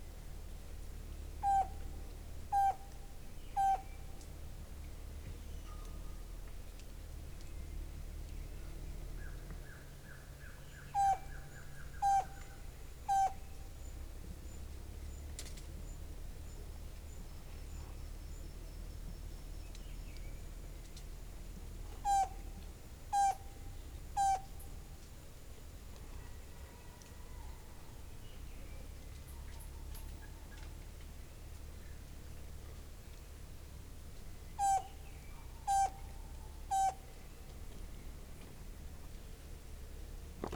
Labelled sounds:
Amazonian Antpitta (Hylopezus berlepschi)
- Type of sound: song
- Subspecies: berlepschi
- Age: adult
- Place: Parauapebas, Pará, Brazil
- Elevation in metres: 260
- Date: 2022-06-27 11:05